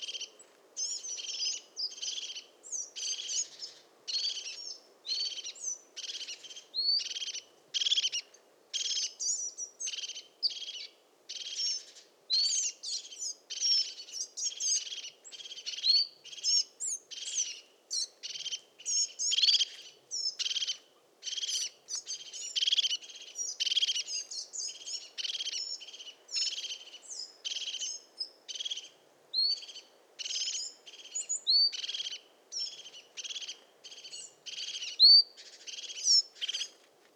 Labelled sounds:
European Crested Tit (Lophophanes cristatus)
- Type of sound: alarm call